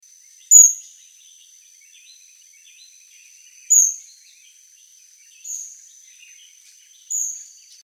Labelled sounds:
Oriental Dwarf Kingfisher (Ceyx erithaca)
- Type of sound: call
- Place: Kaeng Krachan National Park, Thailand
- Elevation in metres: 360
- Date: 2012-03-12